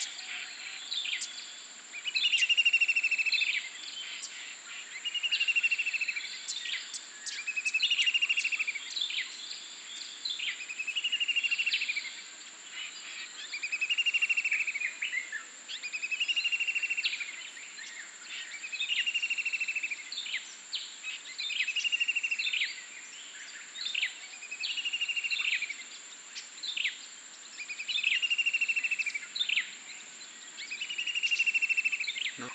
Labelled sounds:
White-throated Kingfisher (Halcyon smyrnensis)
- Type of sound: song